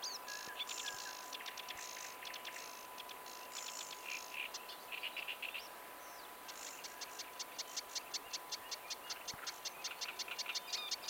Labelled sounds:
Sedge Warbler (Acrocephalus schoenobaenus)
- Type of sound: song